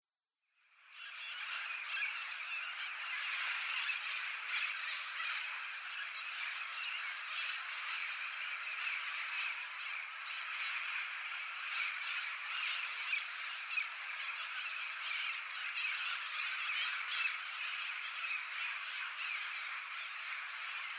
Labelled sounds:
Moss-backed Sparrow (Arremon dorbignii)
- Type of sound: song
- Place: Refugio Los Volcanes, Bolivia
- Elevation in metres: 1100
- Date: 2016-09-07 07:00
- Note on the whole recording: Natural songs from a bird near ground in undestory of semi-humid foothill forest. A second bird starts calling at about 1:32